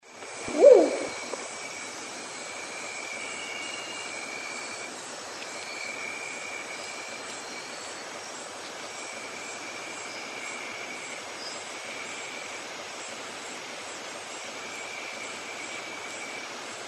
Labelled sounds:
Mottled Owl (Strix virgata)
- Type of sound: song
- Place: Montibelli, Nicaragua
- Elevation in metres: 450
- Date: 2004-10-15 05:30